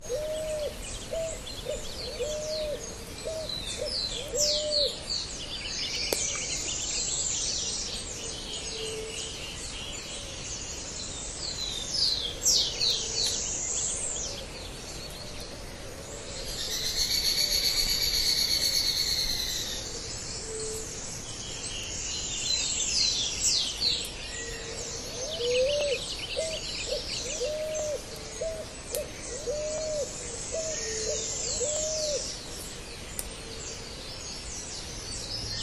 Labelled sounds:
Picazuro Pigeon (Patagioenas picazuro)
- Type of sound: song
- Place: Arroyo Mataojo -Salto, Uruguay
- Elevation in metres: 140
- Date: 2011-10-23 06:00